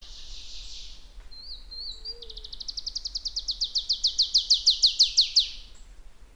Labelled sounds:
Buff-rumped Warbler (Myiothlypis fulvicauda)
- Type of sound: song
- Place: Mana Dulce, Tolima, Colombia
- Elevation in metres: 380
- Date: 2018-03-04 12:00
- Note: Bird singing along a river in the reserve, less than 5m from recorder. Bird was calling back to another Buff-rumped Warbler, possible pair